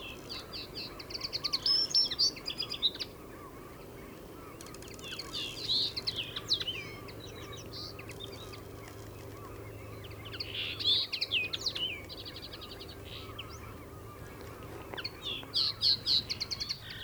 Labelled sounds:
Common Linnet (Linaria cannabina)
- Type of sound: song